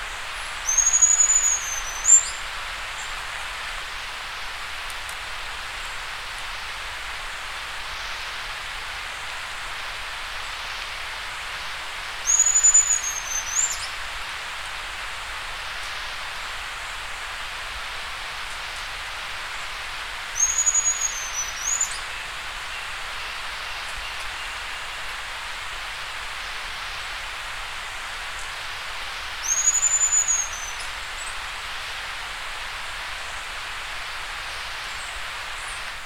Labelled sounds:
Hazel-fronted Pygmy Tyrant (Pseudotriccus simplex)
- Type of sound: song